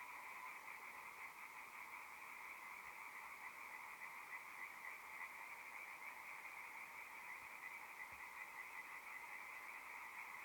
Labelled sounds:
Spotted Crake (Porzana porzana)
- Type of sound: song